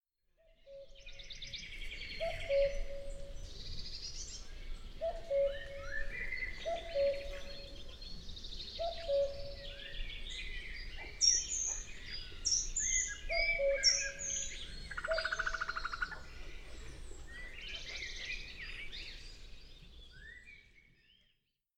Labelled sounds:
Common Cuckoo (Cuculus canorus)
- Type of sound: song
- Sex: female, male
- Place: Vallès Oriental (near San Celoni), Barcelona, Cataluña, Spain
- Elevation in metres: 420
- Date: 2020-06-14 10:00